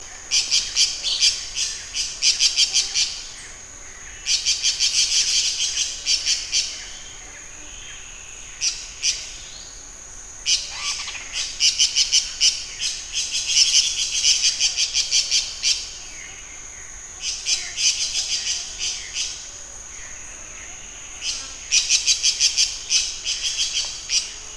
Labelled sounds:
Golden-winged Parakeet (Brotogeris chrysoptera)
- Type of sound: call
- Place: Rio Grande area, Bolivar 100 -, Venezuela
- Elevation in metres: 400
- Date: 2003-08-06 07:00